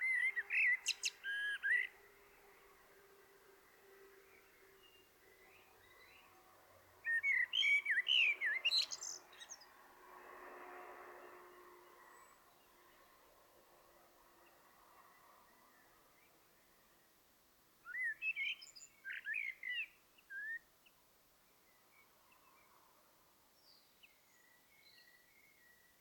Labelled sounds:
Common Blackbird (Turdus merula)
- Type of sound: song